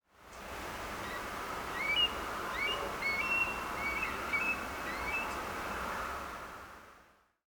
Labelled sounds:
Eurasian Stone-curlew (Burhinus oedicnemus)
- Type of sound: nocturnal flight call
- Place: Cordes-sur-Ciel, Tarn, Occitanie, France
- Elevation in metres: 280
- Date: 2024-02-14 19:45
- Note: High-pass filtered. ls-p5 + esm aom5024